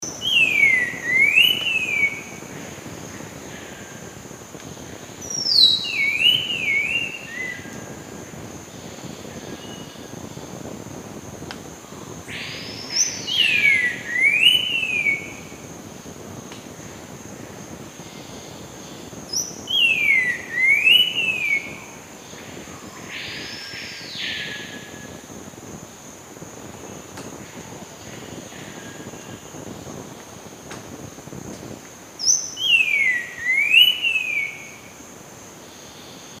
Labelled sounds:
Red-and-black Grosbeak (Periporphyrus erythromelas)
- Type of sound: song
- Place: Atta Canopy Walkway Lodge, Guyana
- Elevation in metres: 90
- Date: 2014-01-31 08:30